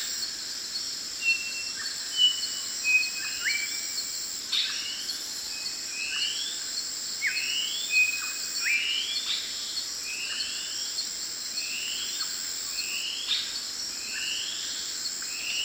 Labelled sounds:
Grey Whistler (Pachycephala simplex)
- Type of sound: song